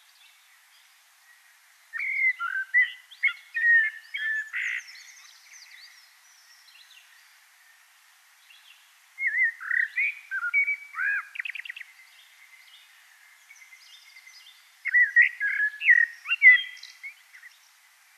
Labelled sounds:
Common Blackbird (Turdus merula)
- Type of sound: song